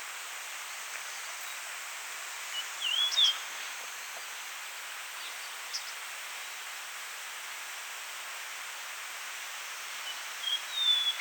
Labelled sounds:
Blue Rock Thrush (Monticola solitarius)
- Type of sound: song